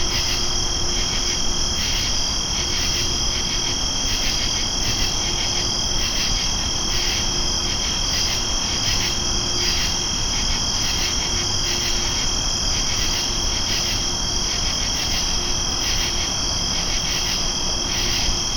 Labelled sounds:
Pine Tree Cricket (Oecanthus pini)
- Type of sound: calling song
- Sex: male
- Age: adult
- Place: Yard, Croton, New York, United States
- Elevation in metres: 20
- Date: 2023-08-25 23:21
- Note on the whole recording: Singing in an isolated Norway spruce (Picea abies) in an otherwise disciduous and shrubby suburban landscape